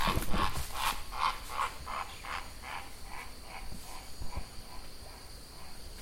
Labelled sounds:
Cocoi Heron (Ardea cocoi)
- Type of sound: call
- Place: Pouso Alegre, Mato Grosso, Brazil
- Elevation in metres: 120
- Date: 2017-07-20 10:00